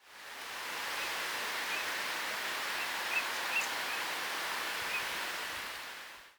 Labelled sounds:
Eurasian Teal (Anas crecca)
- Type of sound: flight call, nocturnal flight call
- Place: Tarnos, Landes, Nouvelle-Aquitaine, France
- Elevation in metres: 40
- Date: 2019-04-25 23:15
- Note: Filters use : amplify, high pass filter : 2000kHz 12dB, fade in, fade out